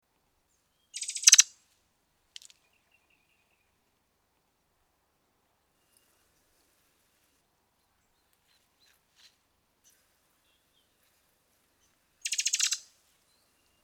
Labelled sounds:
New Caledonian Thicketbird (Cincloramphus mariae)
- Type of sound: call
- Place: Nerin Road (RM 29) - high point, France
- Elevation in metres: 380
- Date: 2015-12-20 06:45
- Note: calls from a pair of birds moving through low dense scrub at the edge of open forest, in response to playback